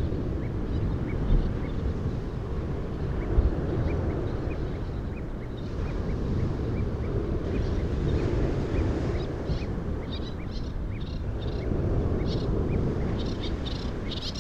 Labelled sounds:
Little Tern (Sternula albifrons)
- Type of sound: call